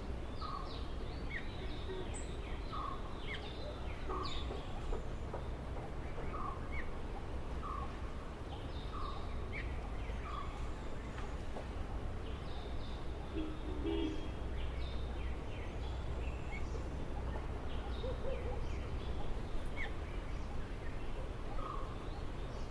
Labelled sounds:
Square-tailed Bulbul (Hypsipetes ganeesa)